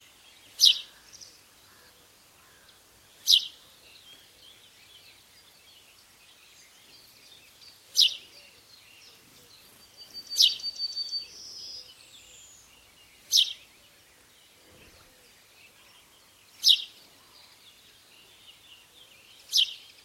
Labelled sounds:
Eurasian Tree Sparrow (Passer montanus)
- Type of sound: call
- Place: Järveküla, Tarvastu Parish, Viljandi County, Estonia
- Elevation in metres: 50
- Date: 2015-07-10 07:00
- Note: Noise removal with Audacity. Calls near a nestbox